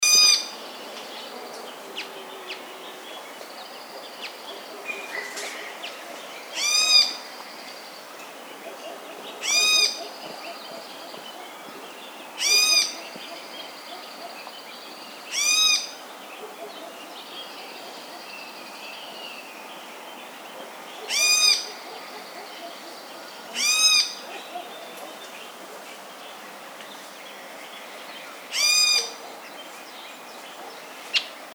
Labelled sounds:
Black Bulbul (Hypsipetes leucocephalus)
- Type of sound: call
- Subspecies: leucocephalus
- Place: Fuzhou Forest Park, Fuzhou, Fujian Province, China
- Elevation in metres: 70
- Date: 2014-05-10 09:49
- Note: Same bird(s) as XC187396